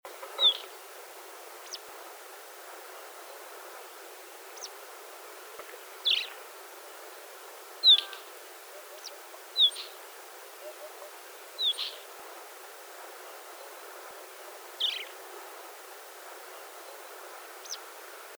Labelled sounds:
Isabelline Wheatear (Oenanthe isabellina)
- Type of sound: call
- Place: Between Ulaan Bator and Baganuur (approx location), Mongolia
- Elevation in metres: 1400
- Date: 2013-05-09 13:15